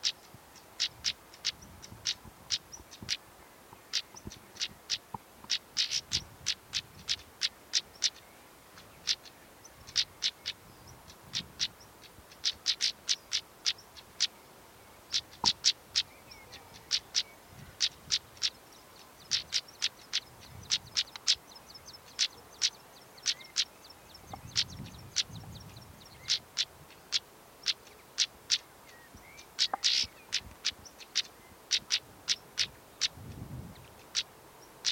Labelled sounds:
European Stonechat (Saxicola rubicola)
- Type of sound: alarm call